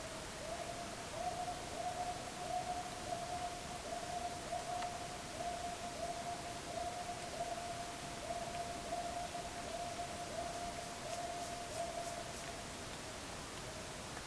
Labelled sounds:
Northern Boobook (Ninox japonica)
- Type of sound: song